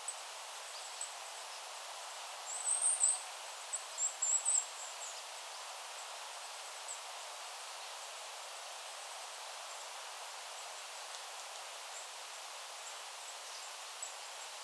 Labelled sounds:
Goldcrest (Regulus regulus)